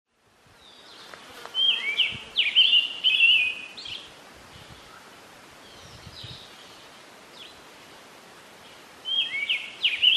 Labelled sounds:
Plumbeous-backed Thrush (Turdus reevei)
- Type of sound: song
- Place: Reserva Natural La Ceiba (Zapotillo - Loja) Balsa Real, Ecuador
- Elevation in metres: 360
- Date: 2015-03-01 11:00